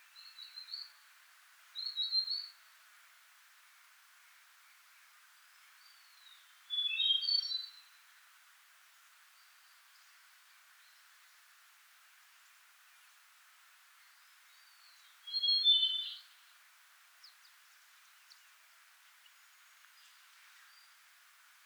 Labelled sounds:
White-tailed Robin (Myiomela leucura)
- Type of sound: song